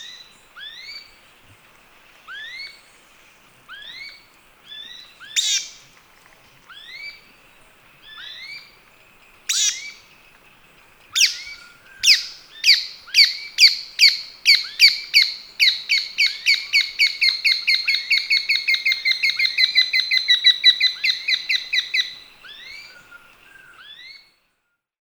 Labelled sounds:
Spillmann's Tapaculo (Scytalopus spillmanni)
- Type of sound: call